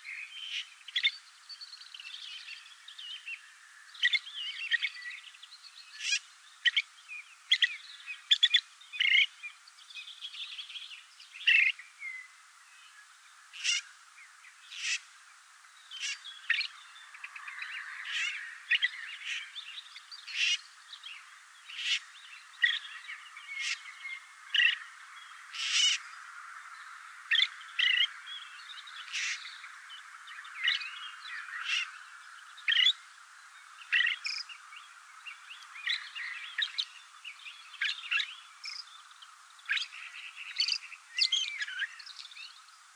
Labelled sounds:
Great Grey Shrike (Lanius excubitor)